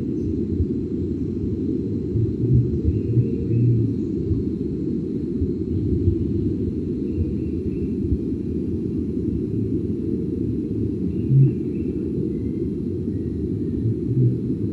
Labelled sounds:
Blue-billed Curassow (Crax alberti)
- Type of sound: booming